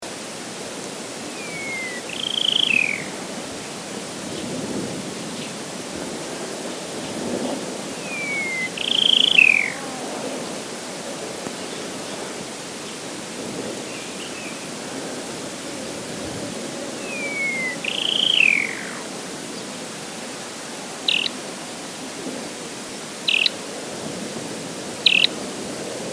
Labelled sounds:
African Rock Pipit (Anthus crenatus)
- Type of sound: alarm call, song
- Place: Niew Bethesda Kloof, Niew Bethesda, Eastern Cape, South Africa
- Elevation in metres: 1500
- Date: 2015-03-15 11:00
- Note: Bird calling, respond to PB, gives few alarm calls